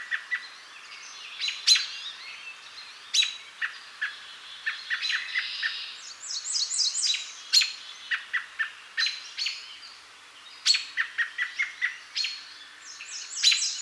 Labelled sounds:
American Robin (Turdus migratorius)